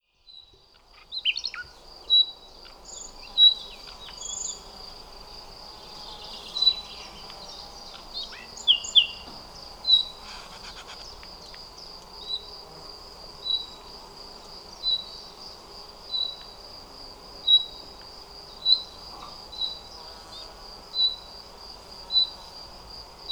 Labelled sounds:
Common Nightingale (Luscinia megarhynchos)
- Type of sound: call
- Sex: male
- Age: adult
- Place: Bocchigliero, Province of Cosenza, Calabria, Italy
- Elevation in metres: 1000
- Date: 2023-06-27 18:11